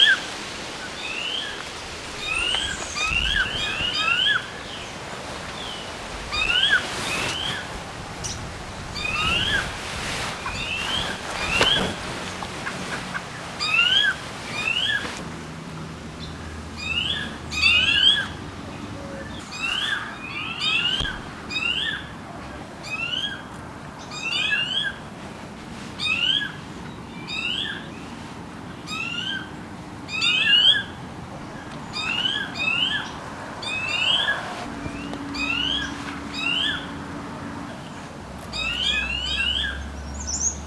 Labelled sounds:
Clay-colored Thrush (Turdus grayi)
- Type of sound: call